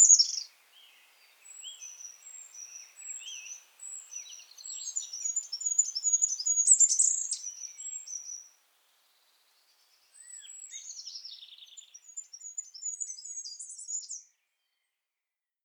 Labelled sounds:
Goldcrest (Regulus regulus)
- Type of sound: song